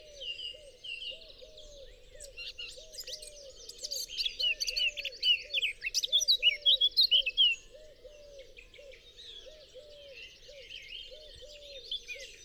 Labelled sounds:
Eurasian Blackcap (Sylvia atricapilla)
- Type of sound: song
- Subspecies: atricapilla
- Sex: male
- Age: adult
- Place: Ryedale District (near Helperthorpe), North Yorkshire, England, United Kingdom
- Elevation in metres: 80
- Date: 2020-05-03 05:38